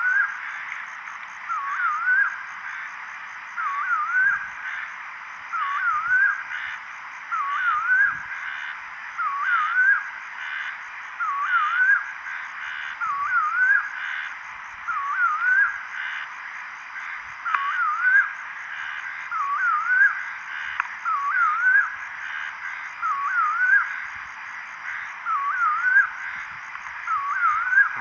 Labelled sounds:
Silky-tailed Nightjar (Antrostomus sericocaudatus)
- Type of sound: song
- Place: Blumenau, Santa Catarina, Brazil
- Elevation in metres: 240
- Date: 2011-10-25 21:30